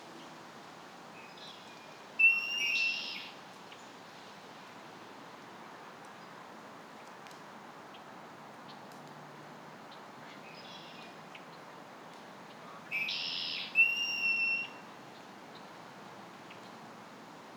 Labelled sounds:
Red-winged Blackbird (Agelaius phoeniceus)
- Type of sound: call
- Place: 12 (near Baton Rouge), East Baton Rouge Parish, Louisiana, United States
- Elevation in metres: 10
- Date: 2018-12-13 16:30